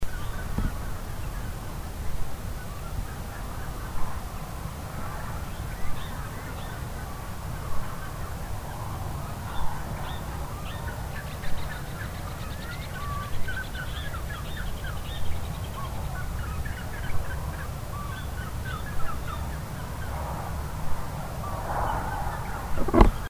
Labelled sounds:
Black-legged Seriema (Chunga burmeisteri)
- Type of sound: song
- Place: Aeropuerto de la ciudad de Catamarca, Catamarca, Argentina
- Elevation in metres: 10
- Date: 2012-04-25